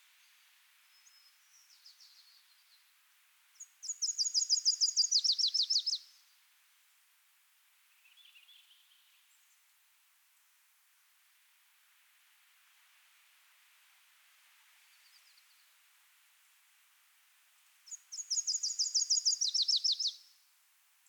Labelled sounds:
Nashville Warbler (Leiothlypis ruficapilla)
- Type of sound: song